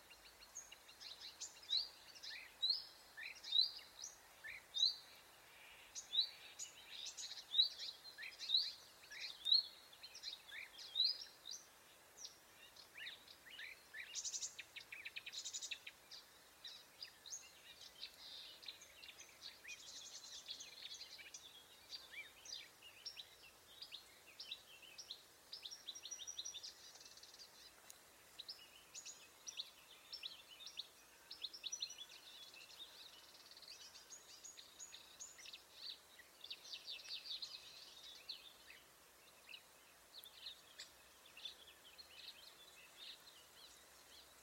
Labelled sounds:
Marsh Warbler (Acrocephalus palustris)